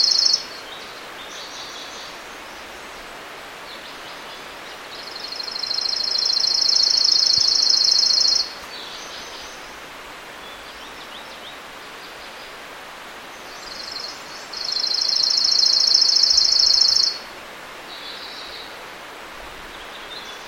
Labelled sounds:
Emei Leaf Warbler (Phylloscopus emeiensis)
- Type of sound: song